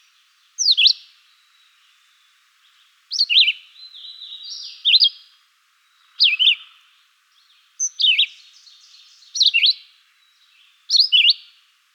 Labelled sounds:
Red-eyed Vireo (Vireo olivaceus)
- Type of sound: song
- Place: Kettle Moraine State Park, South Unit, Waukesha Co., Wisconsin, United States
- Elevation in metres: 270
- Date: 2010-05-16 06:00